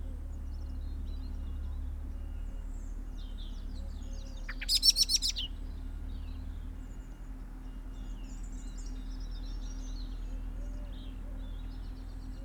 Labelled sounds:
Common Blackbird (Turdus merula)